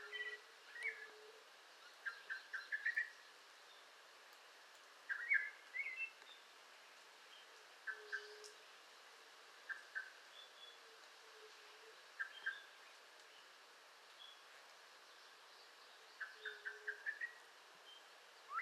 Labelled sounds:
Rufous-backed Thrush (Turdus rufopalliatus)